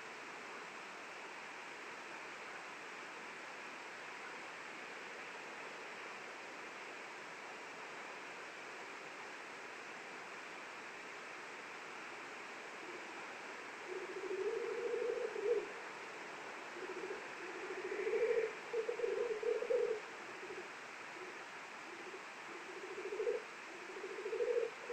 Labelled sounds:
Black Grouse (Lyrurus tetrix)
- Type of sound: song